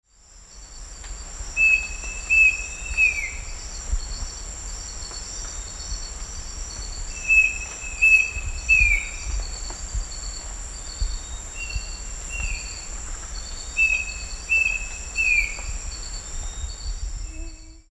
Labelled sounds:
Chestnut-backed Antbird (Poliocrania exsul)
- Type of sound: song
- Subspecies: maculifer
- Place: Esmeraldas: Gualpi de Ónzole, Río Ónzole, Ecuador